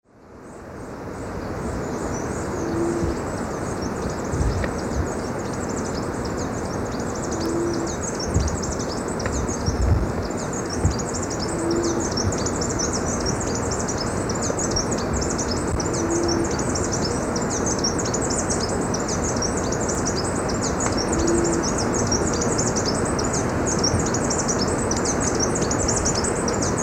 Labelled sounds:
Blue-backed Conebill (Conirostrum sitticolor)
- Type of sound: song
- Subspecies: sitticolor
- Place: Napo: Salcedo-Tena road at Río Anatenorio, Ecuador
- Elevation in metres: 3050
- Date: 1996-01-19 06:15